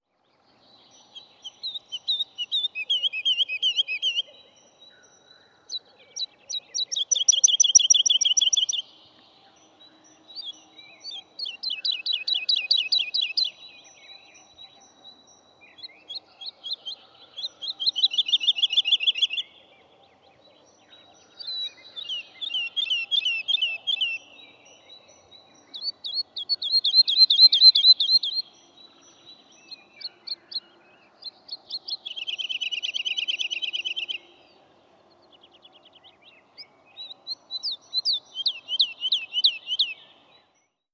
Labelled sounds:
Woodlark (Lullula arborea)
- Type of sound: song
- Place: Stöcke, Umeå, Västerbottens län, Sweden
- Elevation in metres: 40
- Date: 2021-04-17 06:30